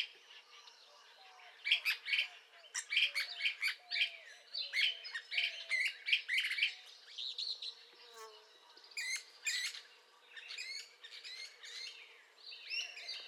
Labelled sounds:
Nutting's Flycatcher (Myiarchus nuttingi)
- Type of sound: call